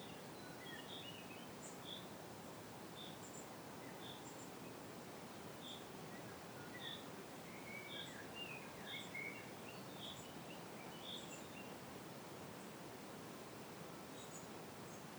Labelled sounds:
Spotted Flycatcher (Muscicapa striata)